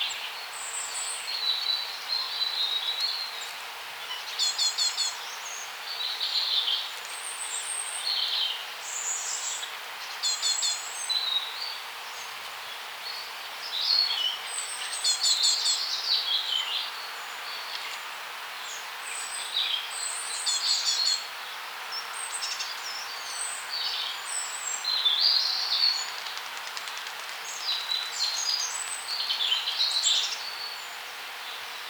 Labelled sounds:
Great Tit (Parus major)